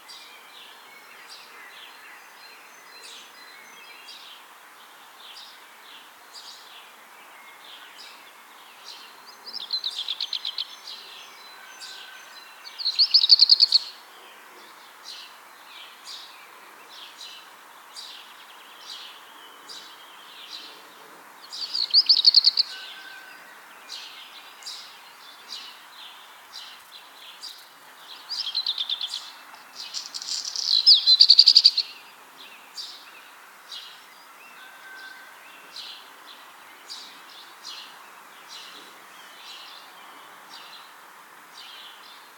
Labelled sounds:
Black Redstart (Phoenicurus ochruros)
- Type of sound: song